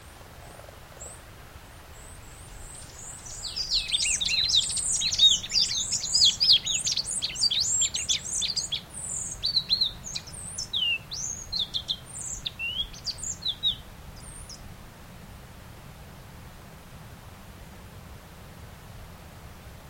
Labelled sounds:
Pale-naped Brushfinch (Atlapetes pallidinucha)
- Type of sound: song
- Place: PNN Chingaza, Sector monteredonde, Colombia
- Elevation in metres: 2800
- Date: 2005-06-20 6:15